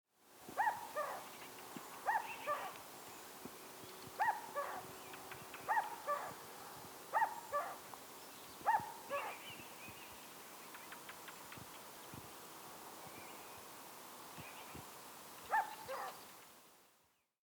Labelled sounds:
Common Cuckoo (Cuculus canorus)
- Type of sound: aberrant, song
- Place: Ziarat, Golestan Province, Iran
- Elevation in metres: 2400
- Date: 2022-04-27 08:55